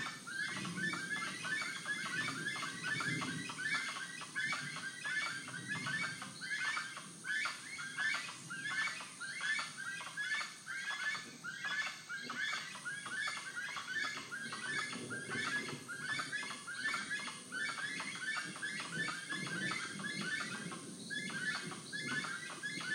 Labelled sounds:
Grey-headed Chachalaca (Ortalis cinereiceps)
- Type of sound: alarm call